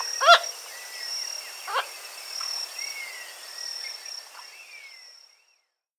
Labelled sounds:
Azure Gallinule (Porphyrio flavirostris)
- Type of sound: call
- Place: Sani Lodge, Sucumbíos, Ecuador
- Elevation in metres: 240
- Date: 2019-06-07 07:00